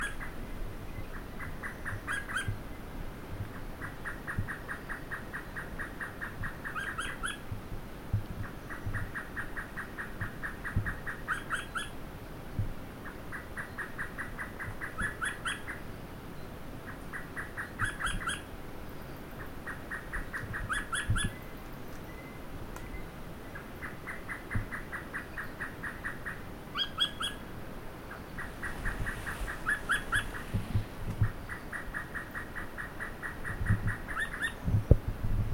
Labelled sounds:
Blackish Tapaculo (Scytalopus latrans)
- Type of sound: call
- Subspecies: subcinereus
- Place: Reserva Tapichalaca, Sendero Jocotoco (stakeout), Zamora Chinchipe, Ecuador
- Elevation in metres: 2600
- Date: 2020-02-05 17:28